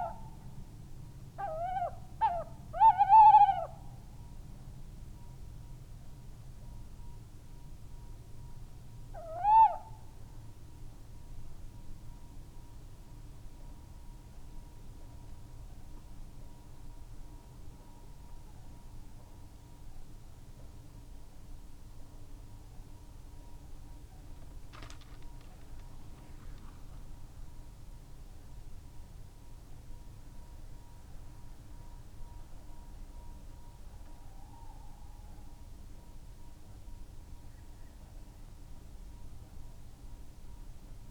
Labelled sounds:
Tawny Owl (Strix aluco)
- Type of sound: song